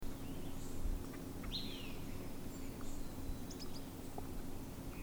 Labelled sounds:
Bay-ringed Tyrannulet (Phylloscartes sylviolus)
- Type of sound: call
- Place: Monte Alegre, Telêmaco Borba, Paraná, Brazil
- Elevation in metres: 850
- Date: 2012-08-01 07:00